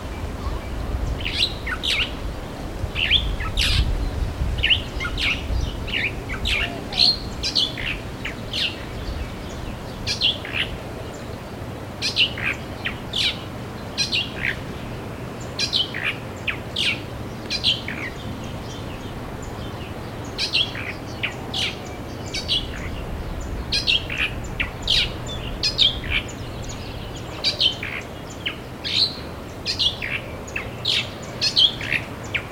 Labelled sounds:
San Cristobal Mockingbird (Mimus melanotis)
- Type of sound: song